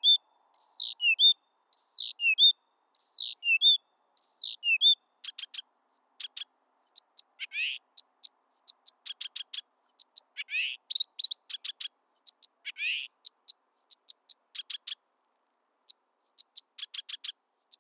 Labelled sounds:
Blyth's Reed Warbler (Acrocephalus dumetorum)
- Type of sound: song